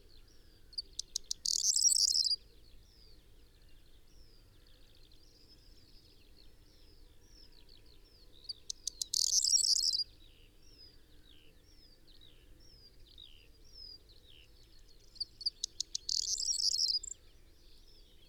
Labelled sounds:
Corn Bunting (Emberiza calandra)
- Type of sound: song